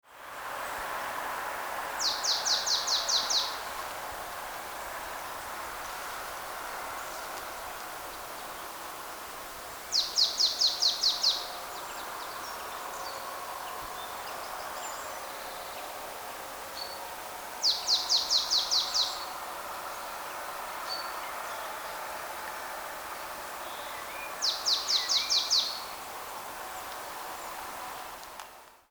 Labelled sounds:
Marsh Tit (Poecile palustris)
- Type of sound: song
- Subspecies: palustris
- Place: Thornham, Norfolk, United Kingdom
- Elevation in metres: 50
- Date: 2001-05-02 10:00